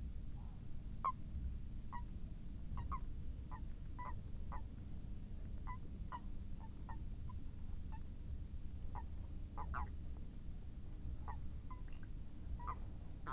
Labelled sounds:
Common Toad (Bufo bufo)
- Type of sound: advertisement call